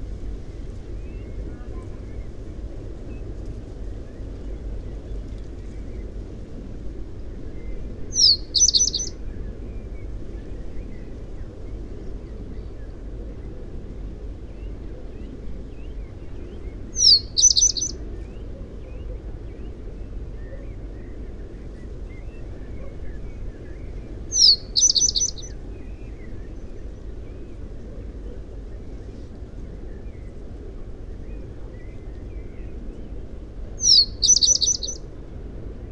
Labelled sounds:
Common Reed Bunting (Emberiza schoeniclus)
- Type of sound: song